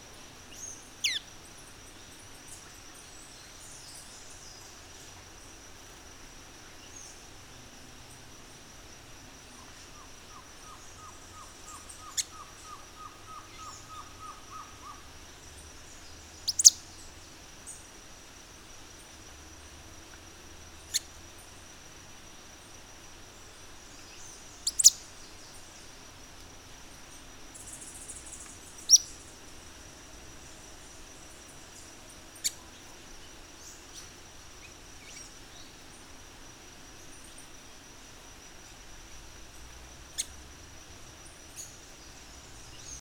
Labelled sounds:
White-lored Euphonia (Euphonia chrysopasta)
- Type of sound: call